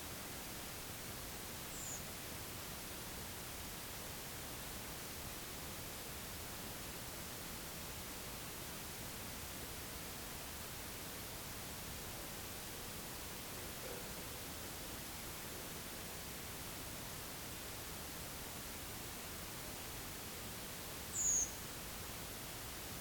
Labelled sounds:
Redwing (Turdus iliacus)
- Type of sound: nocturnal flight call
- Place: Leno, Provincia di Brescia, Lombardia, Italy
- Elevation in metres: 70
- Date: 2022-04-07 02:00